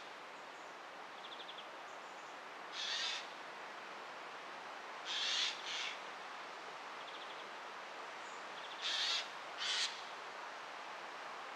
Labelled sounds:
Eurasian Jay (Garrulus glandarius)
- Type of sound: call